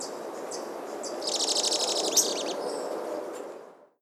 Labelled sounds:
Black Flowerpiercer (Diglossa humeralis)
- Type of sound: song
- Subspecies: humeralis
- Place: Bogota, Cundinamarca, Colombia
- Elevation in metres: 2600
- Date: 2018-07-02 09:00